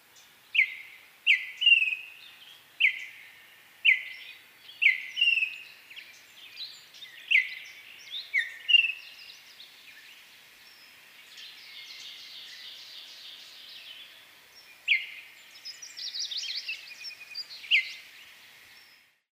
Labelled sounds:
Baltimore Oriole (Icterus galbula)
- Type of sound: song